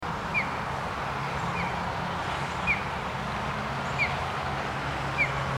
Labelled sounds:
Western Osprey (Pandion haliaetus)
- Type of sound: call, short, soft, lower-pitched, less modulated individual calls
- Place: United States Bayview B&B, Matlacha, Florida, United States
- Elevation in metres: 0
- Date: 2008-01-19